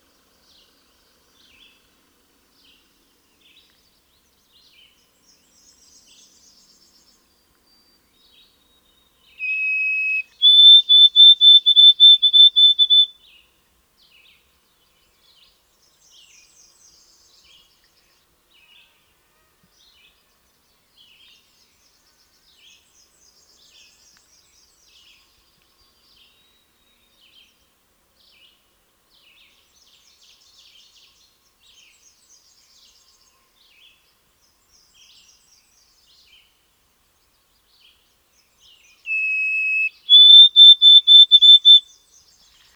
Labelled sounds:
White-throated Sparrow (Zonotrichia albicollis)
- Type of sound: song